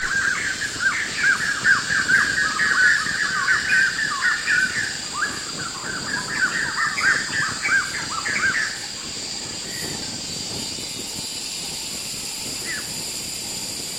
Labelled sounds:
White-crested Laughingthrush (Garrulax leucolophus)
- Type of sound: call
- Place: Cuc Phuong NP, Vietnam
- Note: Previously published on AVoCet as AV5151. Certainty: 100%. ID determined by: not specifically indicated; recordist normally sees birds recorded and indicates if any question; distinctive. GPS: xeno-canto. Recorded May 26-31, 1994